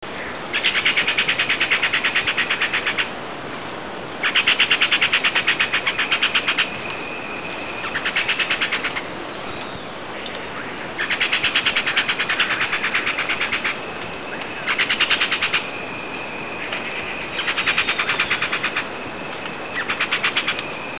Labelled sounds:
Black Antbird (Cercomacroides serva)
- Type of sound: call
- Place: Chullajchaqui logging camp - near Tahuamanu (Madre de Dios), Peru
- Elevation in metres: 375
- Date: 2008-07-14 08:00